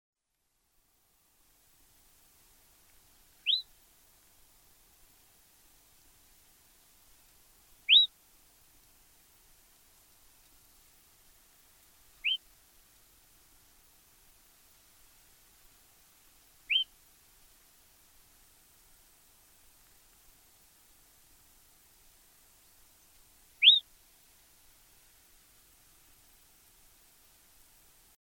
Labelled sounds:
Yellow-browed Tyrant (Satrapa icterophrys)
- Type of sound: call
- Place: Estancia El Potrero (alrededores Puerto Unzue), Gualeguaychu, Entre Rios, Argentina
- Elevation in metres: 45
- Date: 2008-10-17